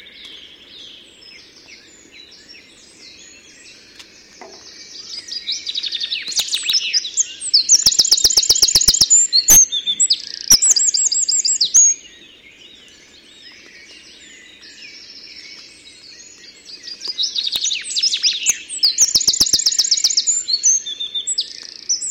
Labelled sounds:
Eurasian Wren (Troglodytes troglodytes)
- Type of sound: song